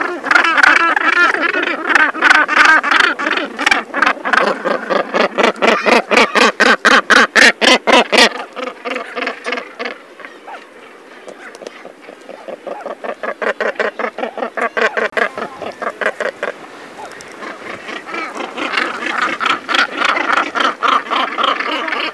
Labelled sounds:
Northern Gannet (Morus bassanus)
- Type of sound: call
- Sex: female, male
- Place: Lummenfelsen, Heligoland, Schleswig-Holstein, Germany
- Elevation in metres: 20
- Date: 2021-06-22 16:26
- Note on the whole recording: recorded near a big breeding colony on the top of the rock, where the big birds are breeding, starting, landing and courtshipping